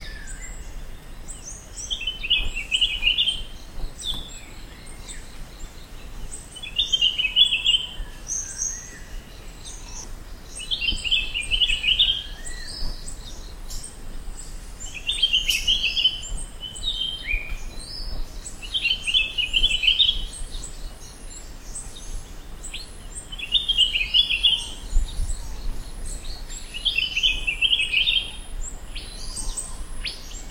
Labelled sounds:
Spectacled Bulbul (Ixodia erythropthalmos)
- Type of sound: song
- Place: Sri Pangnga National Park, Khura Buri District, Phang-nga, Thailand
- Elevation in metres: 280
- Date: 2014-03-20 09:00